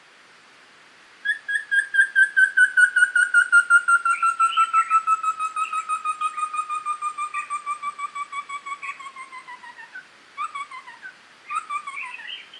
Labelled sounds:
Slaty Bristlefront (Merulaxis ater)
- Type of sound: call, song
- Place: Santo Amaro da Imperatriz, Hotel Plaza SPA, Santa Catarina, Brazil
- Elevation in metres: 220
- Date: 2022-05-12 9:02